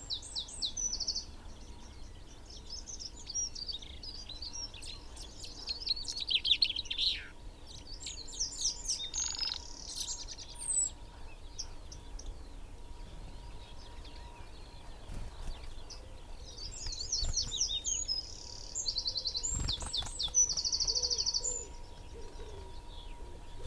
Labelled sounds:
Common Chaffinch (Fringilla coelebs)
- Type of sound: song